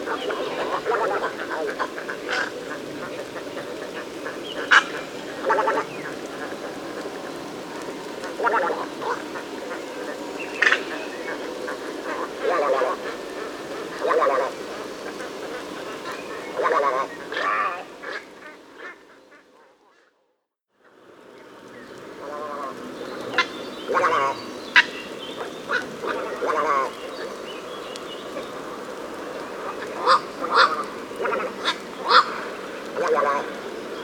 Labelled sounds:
Little Egret (Egretta garzetta)